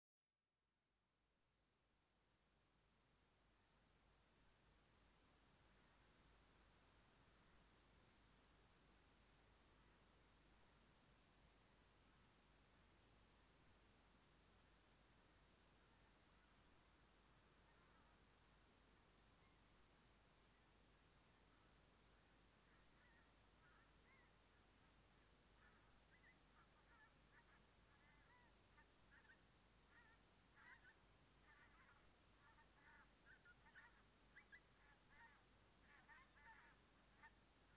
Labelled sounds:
Pink-footed Goose (Anser brachyrhynchus)
- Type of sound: nocturnal flight call
- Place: Rùm, Highland Council, Scotland, United Kingdom
- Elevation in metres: 10
- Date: 2022-09-15 01:40